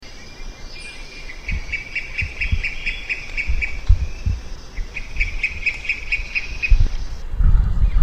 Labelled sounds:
White-collared Foliage-gleaner (Anabazenops fuscus)
- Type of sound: song
- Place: Juquitiba, São Paulo, Brazil
- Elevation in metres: 700
- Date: 2011-04-06 06:00
- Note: também depositado no FNJV sob número 30120